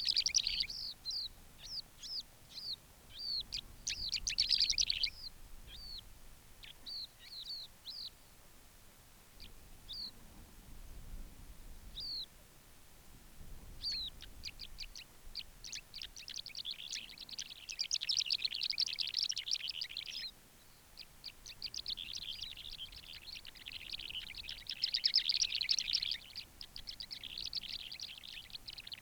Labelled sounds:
Mediterranean Short-toed Lark (Alaudala rufescens)